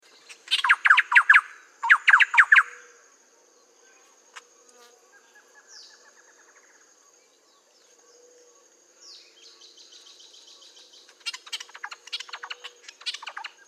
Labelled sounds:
Thrush-like Wren (Campylorhynchus turdinus)
- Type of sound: call, duet, song
- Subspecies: unicolor
- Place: RN Chuchini, Beni Department, Bolivia
- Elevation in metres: 150
- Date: 2021-11-10 06:19